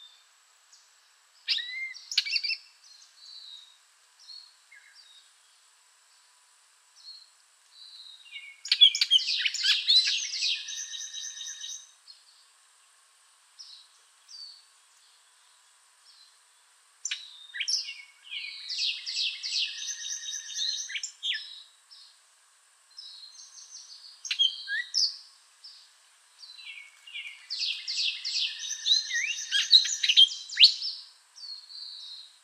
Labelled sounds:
Hooded Oriole (Icterus cucullatus)